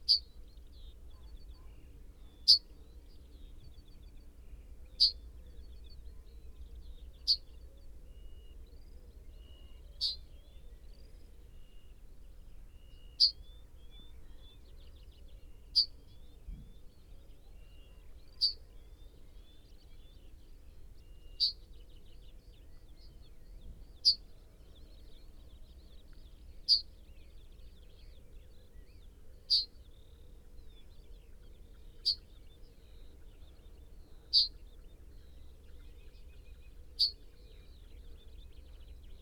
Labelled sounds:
Yellowhammer (Emberiza citrinella)
- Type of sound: call